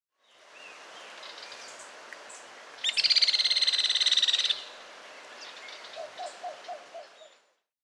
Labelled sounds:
Striped Woodpecker (Veniliornis lignarius)
- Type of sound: call
- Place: Parque Nacional La Campana, Sector Cajón, V Región, Chile
- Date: 2018-12-09 08:00